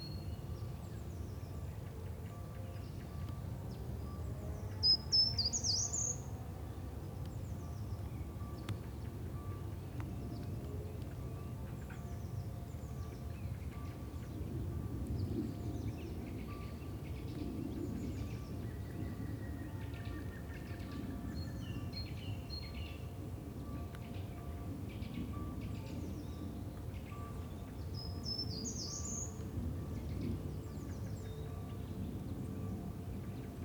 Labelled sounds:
Short-toed Treecreeper (Certhia brachydactyla)